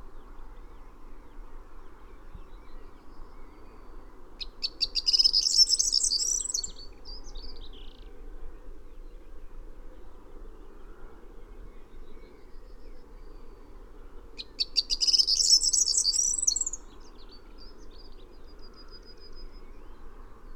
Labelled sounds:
Corn Bunting (Emberiza calandra)
- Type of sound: song